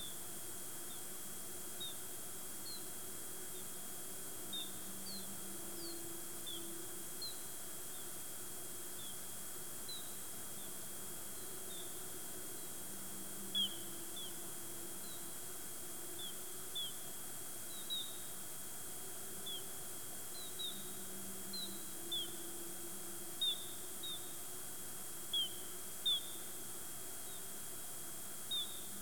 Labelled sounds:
Pallas's Mastiff Bat (Molossus molossus)
- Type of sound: echolocation
- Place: Spring Garden, Portland Parish, Jamaica
- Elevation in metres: 0
- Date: 2014-01-01 18:41